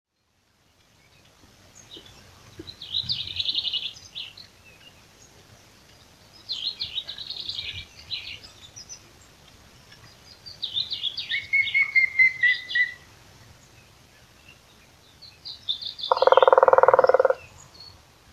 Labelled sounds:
Grey-headed Woodpecker (Picus canus)
- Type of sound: call, drumming
- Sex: female, male
- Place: Peressatitsa, Strelcha, Pazardzhik Province, Bulgaria
- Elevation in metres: 600
- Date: 2017-02-26 17:28